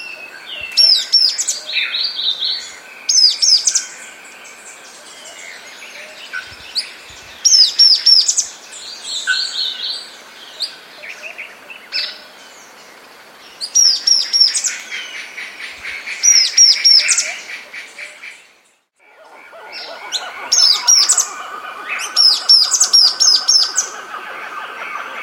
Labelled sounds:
Cherry-throated Tanager (Nemosia rourei)
- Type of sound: song